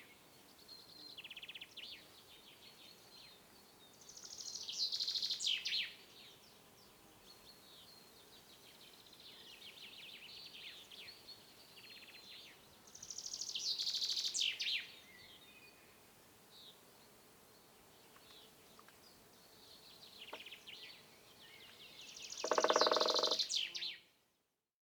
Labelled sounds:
Great Spotted Woodpecker (Dendrocopos major)
- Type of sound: drumming